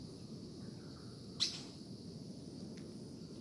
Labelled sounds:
Arafura Shrikethrush (Colluricincla megarhyncha)
- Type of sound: call
- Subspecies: parvula
- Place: Dundee Beach, Un-Incorporated Area, Northern Territory, Australia
- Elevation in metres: 10
- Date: 2021-12-23 07:27